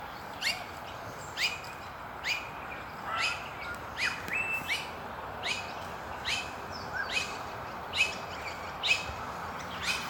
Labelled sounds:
Blue-faced Honeyeater (Entomyzon cyanotis)
- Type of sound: call
- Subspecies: cyanotis
- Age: juvenile
- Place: Albany Creek, Moreton Bay Region, Queensland, Australia
- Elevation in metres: 40
- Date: 2020-09-17 09:07
- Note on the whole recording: fully fledged immature begging for food from adult